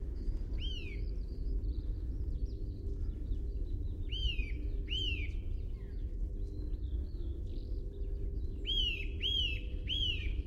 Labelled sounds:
Eurasian Nuthatch (Sitta europaea)
- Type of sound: call
- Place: Tyresta National Park, Sweden
- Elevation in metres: 15
- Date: 2012-04-01
- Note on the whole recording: High call from a spruce tree, quite close by